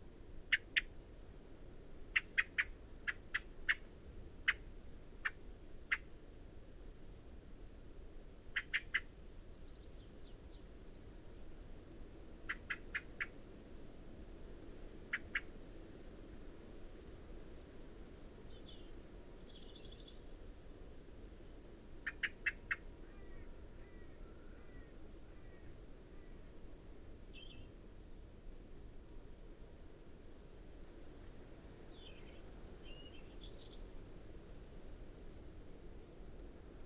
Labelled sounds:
Common Blackbird (Turdus merula)